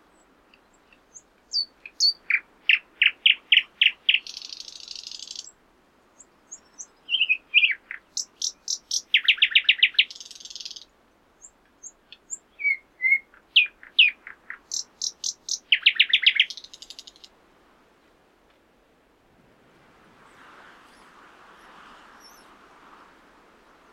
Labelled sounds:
Thrush Nightingale (Luscinia luscinia)
- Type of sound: song